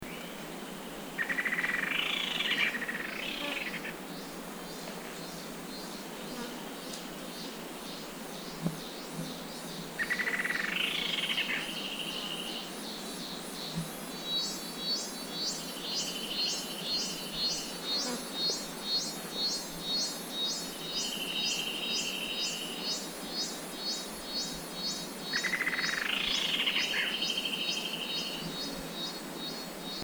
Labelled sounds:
Rusty-winged Antwren (Herpsilochmus frater)
- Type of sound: song
- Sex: female, male
- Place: Murici, Alagoas, Brazil
- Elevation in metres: 110
- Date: 2012-11-21 09:00
- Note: FNJV 30331